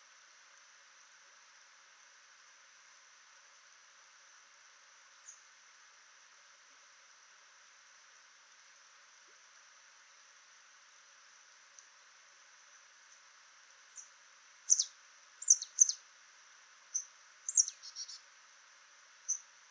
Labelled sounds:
White-throated Dipper (Cinclus cinclus)